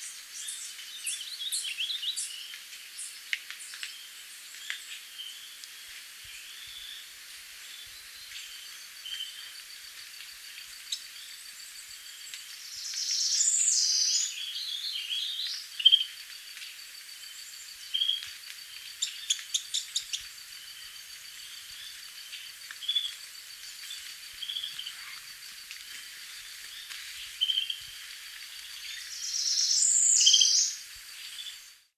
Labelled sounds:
Tropical Parula (Setophaga pitiayumi)